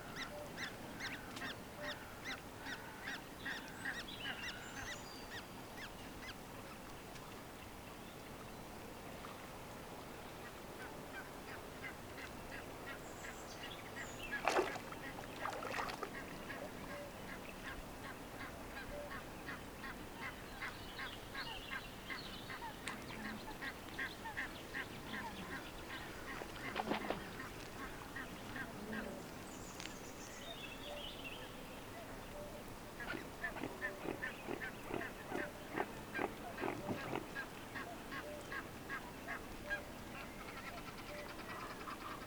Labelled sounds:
Great Crested Grebe (Podiceps cristatus)
- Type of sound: begging call
- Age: juvenile
- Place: Shapwick Heath, Somerset, England, United Kingdom
- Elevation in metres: 0
- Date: 2020-06-02 21:13
- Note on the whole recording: Young Great Crested Grebe chicks riding on the back of one of the parents. They are best heard for the first 20 seconds after which you can hear the other parent diving underwater to catch fish. The young continue to call occassionally. There are sounds from other Great Crested Grebes in the background. Open water by a reedbed. Recorded with an Olympus LS-12 and Sennheiser ME66 handheld. Edited below 100 Hz to reduce background rumble but also up to 500 Hz in a few places to reduce some distant vehicle noise